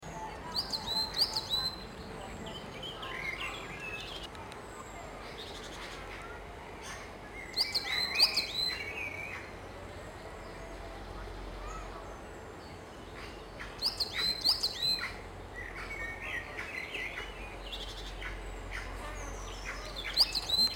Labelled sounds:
Great Tit (Parus major)
- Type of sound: song
- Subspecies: newtoni
- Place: London Borough of Islington (near London), Greater London, England, United Kingdom
- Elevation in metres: 30
- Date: 2018-06-09 15:00
- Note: A bird calling from birch trees in a park. I thought it might be a Coal Tit